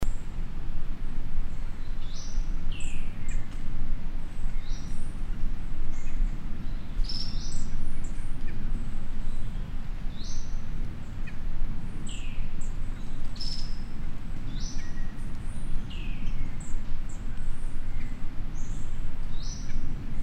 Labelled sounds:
Plain Xenops (Xenops minutus)
- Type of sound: call
- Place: Caraguatatuba, SP. Rio Mococa, Brazil
- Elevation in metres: 10
- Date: 2000-08-14 08:39